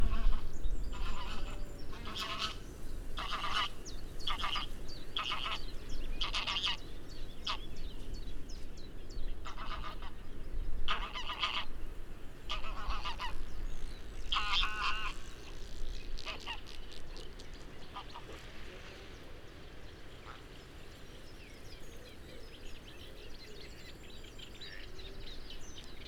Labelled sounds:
Greylag Goose (Anser anser)
- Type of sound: call, flight call
- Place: Mendip District, (near Westhay), Somerset, England, United Kingdom
- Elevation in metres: 0
- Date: 2019-04-28 05:56